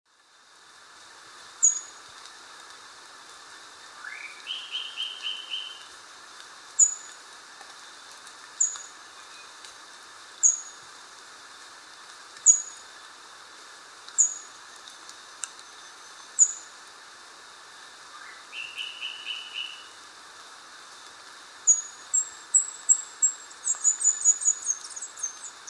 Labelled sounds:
Indigo Flowerpiercer (Diglossa indigotica)
- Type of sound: call, song
- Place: Esmeraldas: Río Negro Chico, S of Alto Tambo, Ecuador
- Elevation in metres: 1100
- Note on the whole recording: Moore et al. 2013: Bird Sounds of Ecuador DVD In display?